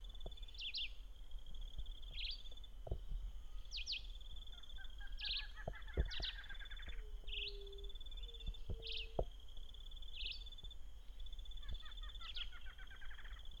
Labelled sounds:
Chivi Vireo (Vireo chivi)
- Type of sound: song
- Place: Provincia de Chiquitos, Departamento de Santa Cruz, Bolivia
- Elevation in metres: 300
- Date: 2018-12-10 08:30